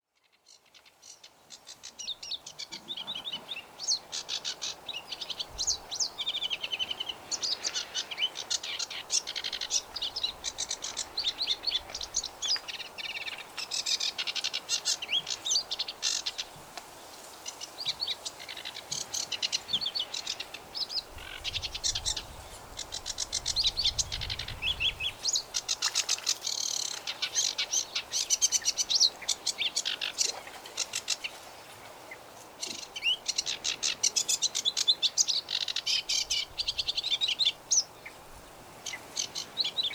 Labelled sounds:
Sedge Warbler (Acrocephalus schoenobaenus)
- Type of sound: song
- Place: Sentina Natural Regional Reserve, San Benedetto del Tronto, AP, Italy
- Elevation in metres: 0
- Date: 2023-04-07 07:30
- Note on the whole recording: Singing from a dense reed bed